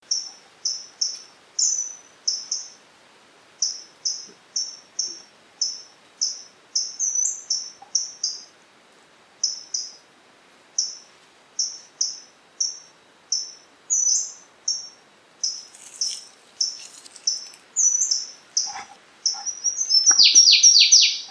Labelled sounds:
Flavescent Warbler (Myiothlypis flaveola)
- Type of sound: song
- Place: Porto Franco, Maranhão Ecopousada Brasil, Brazil
- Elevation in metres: 280
- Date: 2019-07-13 16:35